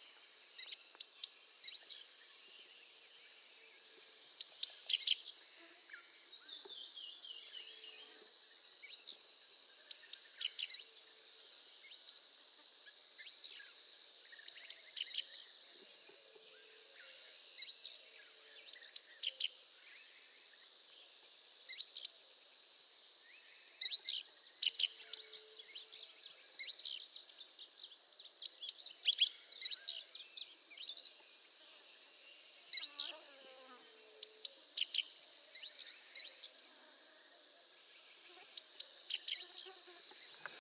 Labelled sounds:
Five-striped Sparrow (Amphispizopsis quinquestriata)
- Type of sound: song